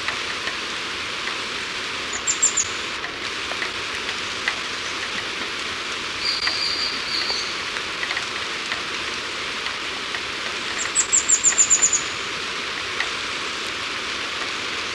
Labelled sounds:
Ash-browed Spinetail (Cranioleuca curtata)
- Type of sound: song